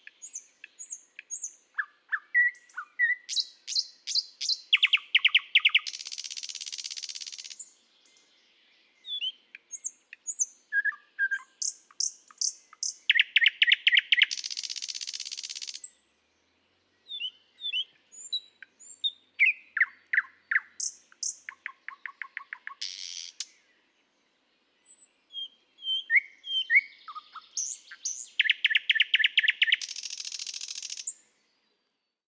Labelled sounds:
Thrush Nightingale (Luscinia luscinia)
- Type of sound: song